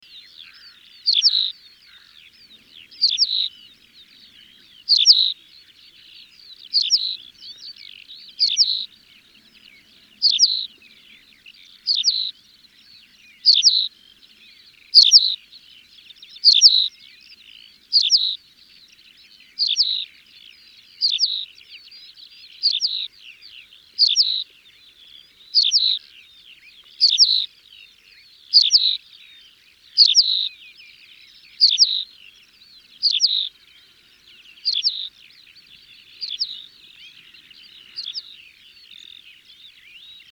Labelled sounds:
Tawny Pipit (Anthus campestris)
- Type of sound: song
- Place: Ravlunda skjutfält, Skåne, Sweden
- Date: 2009-05-17